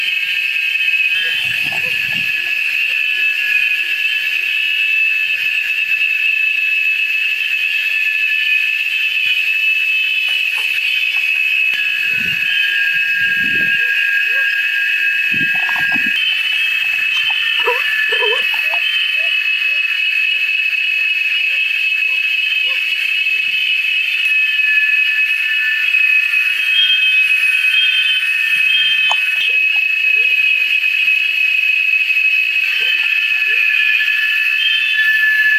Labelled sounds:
Capped Heron (Pilherodius pileatus)
- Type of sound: song
- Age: adult
- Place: Pisicultura - Goiânia, Goiânia, Goiás, Brazil
- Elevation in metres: 700
- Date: 2020-10-15 7:39